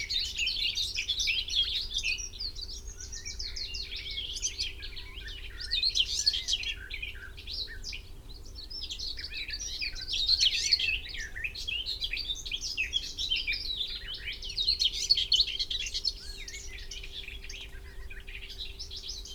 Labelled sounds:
Garden Warbler (Sylvia borin)
- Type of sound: song